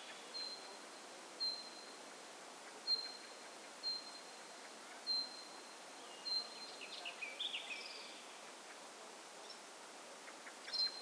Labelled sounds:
Red-fronted Serin (Serinus pusillus)
- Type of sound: call